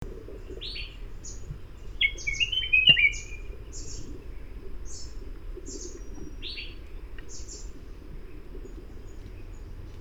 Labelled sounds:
Flame-throated Bulbul (Rubigula gularis)
- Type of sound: call
- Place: Tambdi Surla, Bhagwan Mahaveer Wildlife Sanctuary, Goa, India
- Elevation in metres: 190
- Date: 2010-12-06 11:00